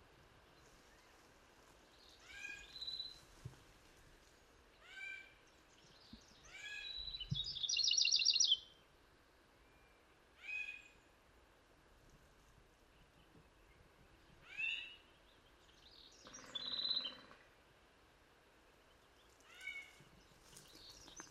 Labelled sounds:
Acorn Woodpecker (Melanerpes formicivorus)